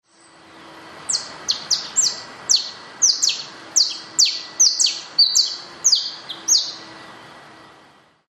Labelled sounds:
Saffron Finch (Sicalis flaveola)
- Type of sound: song
- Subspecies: valida
- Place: La Victoria (near Simoras), Macara, Loja, Ecuador
- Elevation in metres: 550
- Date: 2021-10-22 07:00